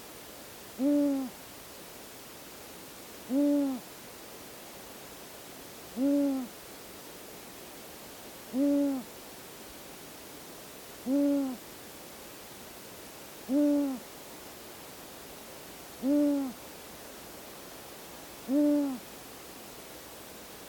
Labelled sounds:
Long-eared Owl (Asio otus)
- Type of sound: song